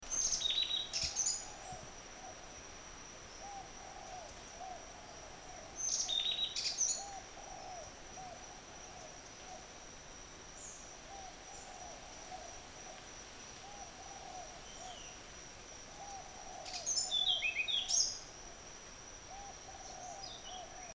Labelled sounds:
Hainan Blue Flycatcher (Cyornis hainanus)
- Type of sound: song
- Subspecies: hainanus
- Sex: male
- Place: Andong Bor Community Forest, Oddar Meanchey Province, Cambodia
- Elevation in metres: 65
- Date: 2010-11-09 09:45